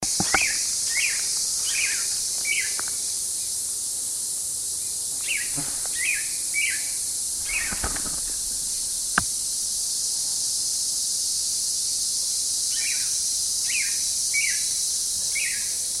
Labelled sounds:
Scarlet-rumped Cacique (Cacicus microrhynchus)
- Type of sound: call, song
- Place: Pipeline Road (Camino del Oleoducto), after entrance gate; Colon Province, Panama
- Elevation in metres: 70
- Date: 2014-07-25 09:00